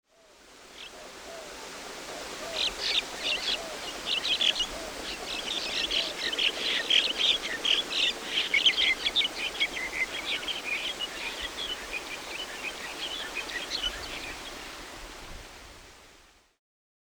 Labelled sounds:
Vinous-breasted Starling (Acridotheres burmannicus)
- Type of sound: song
- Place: Cat Tien National Park, Cochinchina, Vietnam
- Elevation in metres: 370